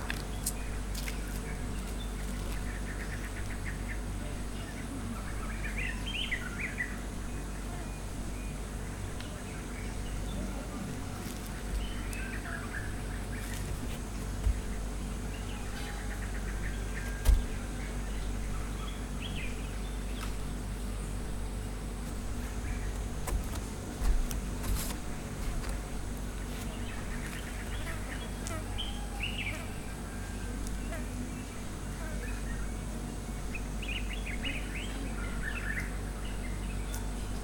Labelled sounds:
Little Greenbul (Eurillas virens)
- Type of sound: song